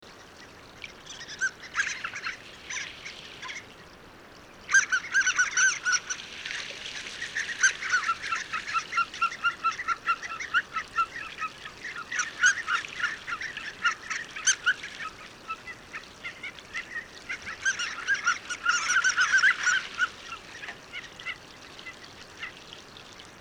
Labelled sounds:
Harlequin Duck (Histrionicus histrionicus)
- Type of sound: call
- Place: Taiya River mouth, Skagway Borough, Alaska, United States
- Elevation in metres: 10
- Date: 2014-06-03 21:00
- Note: natural vocalizations; calls from a flock of fifteen or so birds interacting on the water